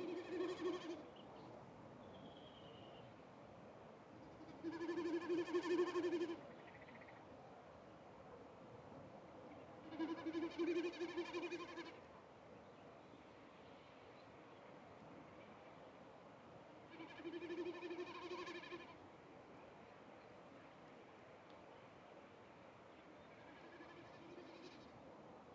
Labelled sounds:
Common Snipe (Gallinago gallinago)
- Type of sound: Flight courtship